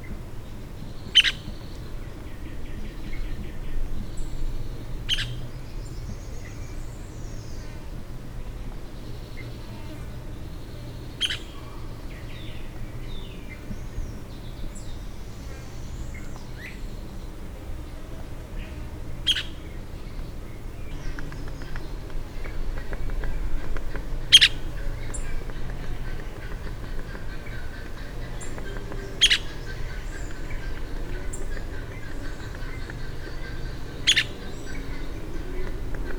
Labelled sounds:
White-spotted Woodpecker (Veniliornis spilogaster)
- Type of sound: call